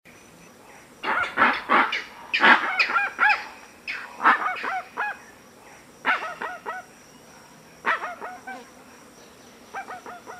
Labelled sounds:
Chestnut-bellied Guan (Penelope ochrogaster)
- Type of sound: alarm call
- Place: Rio Pixaim, Poconé, Mato Grosso, Brazil
- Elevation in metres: 120
- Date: 2004-07-10 8:45